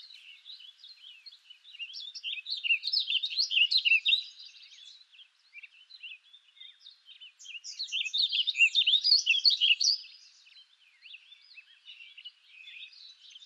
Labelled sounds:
Warbling Vireo (Vireo gilvus)
- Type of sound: song